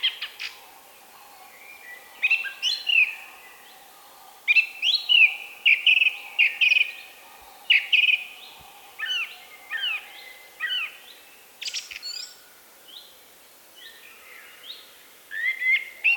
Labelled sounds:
Song Thrush (Turdus philomelos)
- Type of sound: song